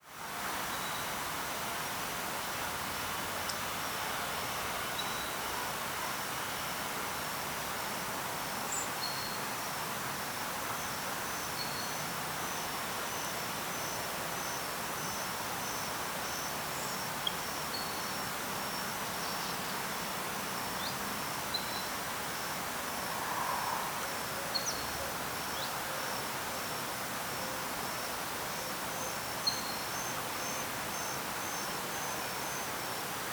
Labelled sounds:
Little Grebe (Tachybaptus ruficollis)
- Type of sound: call
- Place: Mata Nacional das Dunas de Vila Real de Santo António (near Vila Real de Santo António), Vila Real de Santo António, Faro, Portugal
- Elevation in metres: 0
- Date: 2019-10-13 18:46